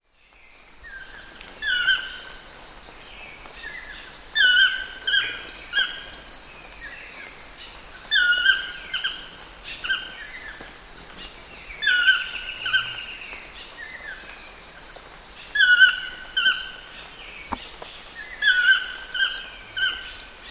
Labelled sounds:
Yellow-throated Toucan (Ramphastos ambiguus)
- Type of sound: song
- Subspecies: swainsonii
- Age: adult
- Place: Esquinas Rainforest Lodge, La Gamba, Puntarenas, Costa Rica
- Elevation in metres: 90
- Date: 2023-07-03 05:16